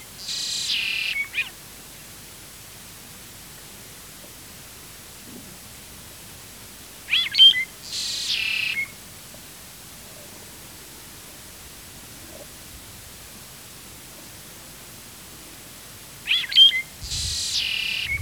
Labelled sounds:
Mourning Sierra Finch (Rhopospina fruticeti)
- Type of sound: song